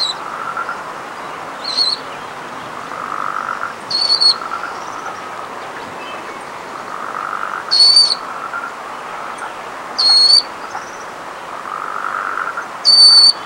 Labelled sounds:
Ecuadorian Rail (Rallus aequatorialis)
- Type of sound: call